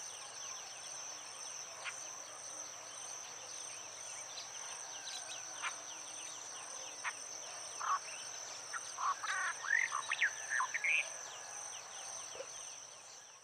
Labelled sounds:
Greater Swamp Warbler (Acrocephalus rufescens)
- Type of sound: song